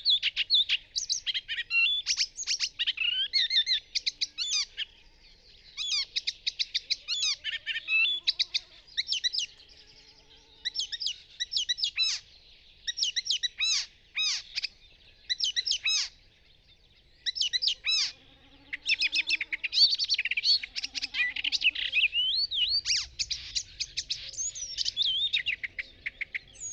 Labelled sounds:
Icterine Warbler (Hippolais icterina)
- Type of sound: song